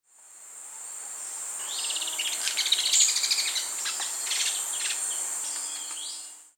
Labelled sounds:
Sapayoa (Sapayoa aenigma)
- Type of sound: call
- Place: Esmeraldas: Awacachi Biological Corridor, Río Tululví area, Ecuador
- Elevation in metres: 320